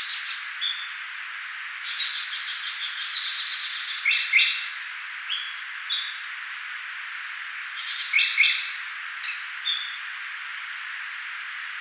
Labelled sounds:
Common Square-tailed Drongo (Dicrurus ludwigii)
- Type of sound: call